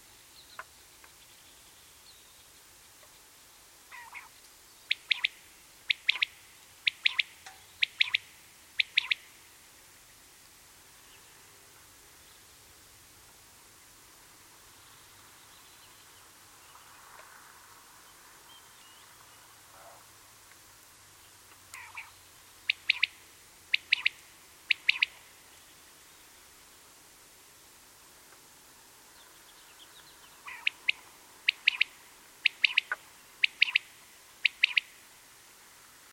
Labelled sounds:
Common Quail (Coturnix coturnix)
- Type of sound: song